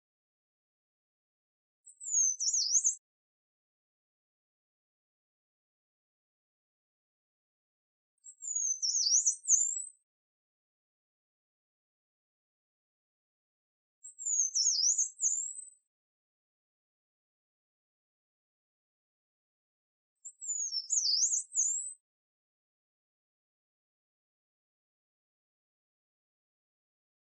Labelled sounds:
Yellow-browed Warbler (Phylloscopus inornatus)
- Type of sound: song
- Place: Goyang-si, Gyeonggi-do, South Korea
- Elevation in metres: 10
- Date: 2010-05-05 9:00